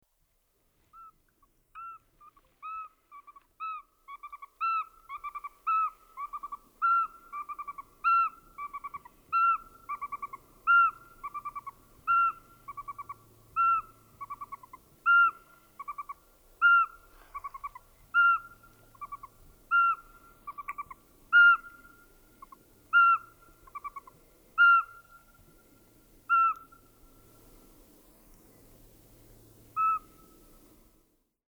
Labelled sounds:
Eurasian Pygmy Owl (Glaucidium passerinum)
- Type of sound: song
- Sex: male
- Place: Ringsaker, Hedmark, Norway
- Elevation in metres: 650
- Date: 2015-01-03 11:00